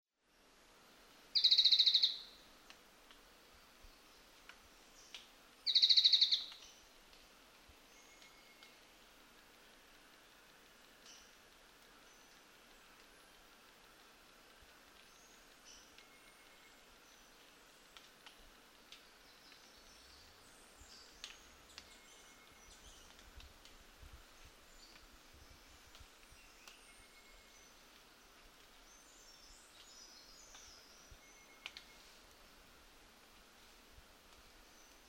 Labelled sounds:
Silvery-fronted Tapaculo (Scytalopus argentifrons)
- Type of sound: call
- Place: Bosque del Tolomuco, Pérez Zeledón, San José Province, Costa Rica
- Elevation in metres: 1775
- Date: 2016-07-18 06:30